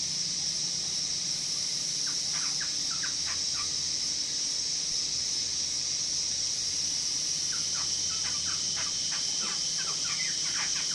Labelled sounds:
Spangled Drongo (Dicrurus bracteatus)
- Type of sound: song